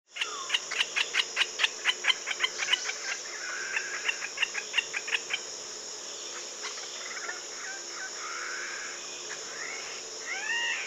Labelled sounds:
Raffles's Malkoha (Rhinortha chlorophaea)
- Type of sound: call
- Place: Kawag Danum, Sabah, Borneo, Malaysia
- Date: 2017-02-16 10:00